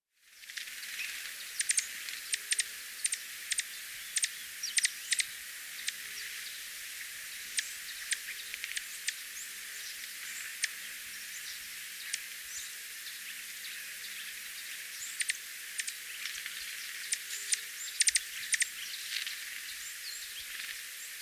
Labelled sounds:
Peruvian Sheartail (Thaumastura cora)
- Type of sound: call
- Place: Santa Eulalia Valley, Lima, Peru
- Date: 2008-08-10 08:10
- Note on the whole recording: ID certainty 100%. (Archiv. tape 539 side A track 149 seq. A)